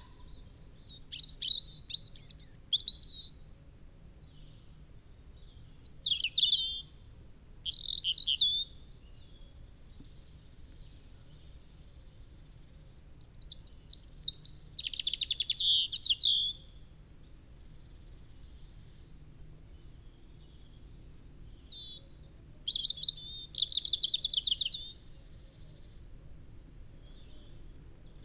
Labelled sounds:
European Robin (Erithacus rubecula)
- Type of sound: song